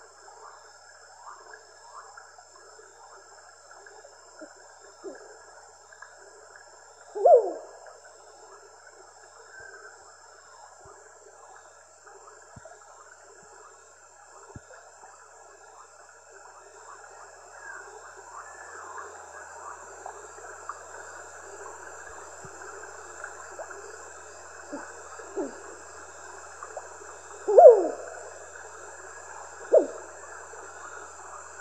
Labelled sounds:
Mottled Owl (Strix virgata)
- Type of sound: alarm call